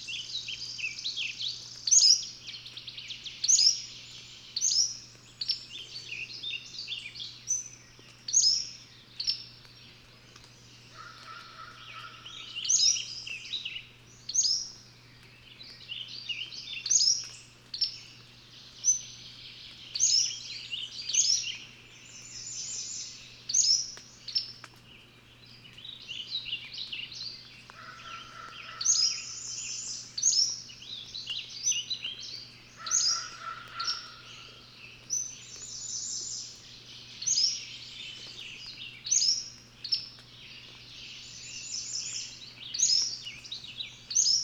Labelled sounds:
Pacific-slope Flycatcher (Empidonax difficilis)
- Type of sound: song